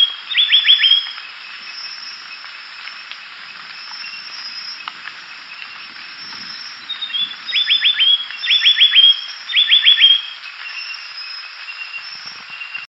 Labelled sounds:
Red-bellied Paradise Flycatcher (Terpsiphone rufiventer)
- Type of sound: song